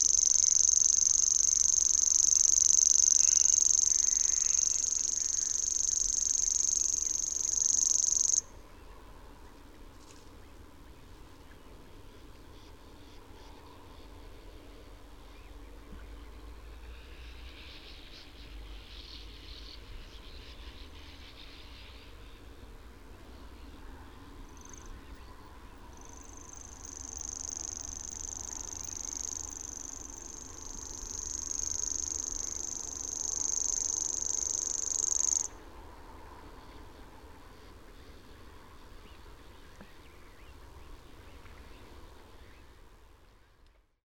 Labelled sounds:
Common Grasshopper Warbler (Locustella naevia)
- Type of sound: song